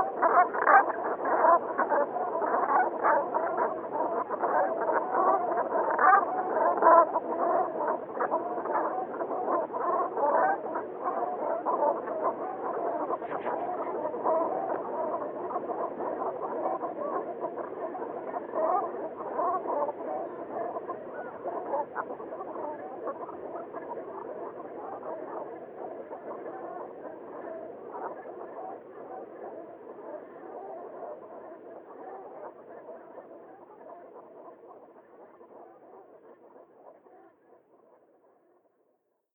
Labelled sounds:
Brant Goose (Branta bernicla)